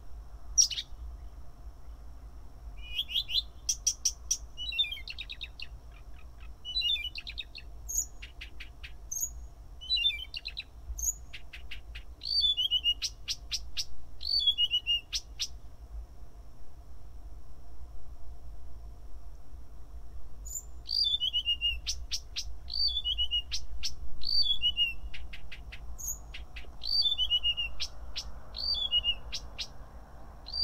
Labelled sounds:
Blyth's Reed Warbler (Acrocephalus dumetorum)